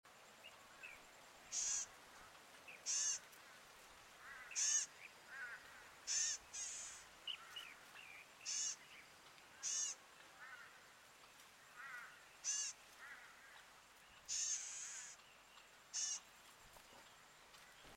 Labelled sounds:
Golden-headed Cisticola (Cisticola exilis)
- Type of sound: call
- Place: Derby Wetlands, Shire of Derby-West Kimberley, Western Australia, Australia
- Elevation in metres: 10
- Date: 2018-07-30 14:31
- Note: Group of four cisticolas together (a family?) in Typha. Not determined if it was an adult or juvenile calling, but suspected adult. Recording amplified a touch, with some wind removal